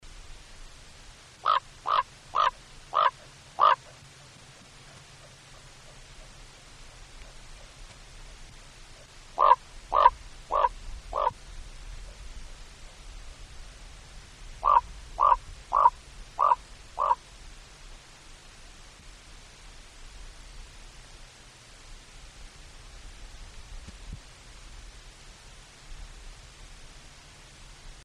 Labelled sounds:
Northern Raven (Corvus corax)
- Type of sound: flight call
- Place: Dunkle Mine, Alaska, United States
- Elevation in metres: 750
- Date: 2012-03-17 13:25
- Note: Open, snow-covered tundra in the foothills of the Alaska Range